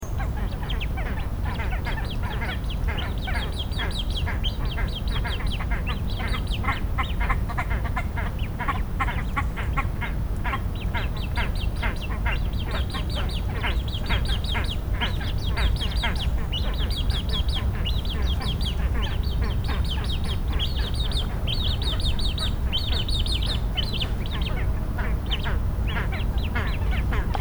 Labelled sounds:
Great Crested Grebe (Podiceps cristatus)
- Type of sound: begging call, call
- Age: adult, juvenile
- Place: Calceranica al lago, Provincia di Trento, Trentino-Alto Adige, Italy
- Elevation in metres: 460
- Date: 2019-11-04 10:30